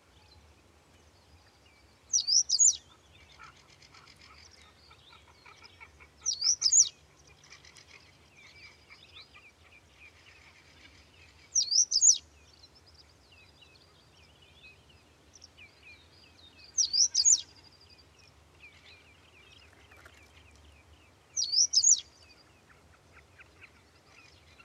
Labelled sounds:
Citrine Wagtail (Motacilla citreola)
- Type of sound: song